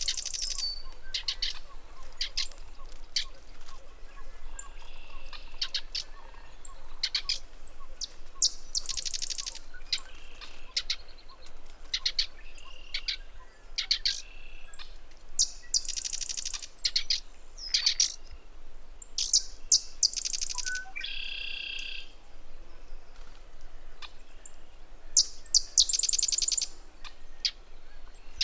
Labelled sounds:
Sedge Wren (Cistothorus stellaris)